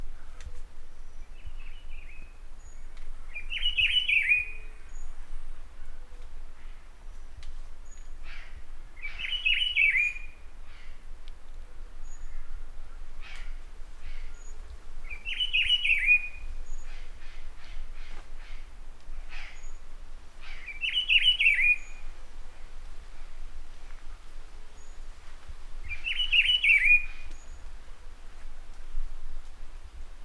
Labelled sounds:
Rufous-browed Peppershrike (Cyclarhis gujanensis)
- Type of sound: song
- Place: Barba Azul Nature Reserve, Beni, Bolivia
- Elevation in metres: 160
- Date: 2015-07-18 12:32
- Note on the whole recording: Two birds counter singing in canopy of forest dominated by motacú palms (SW end of Isla Barba Azul)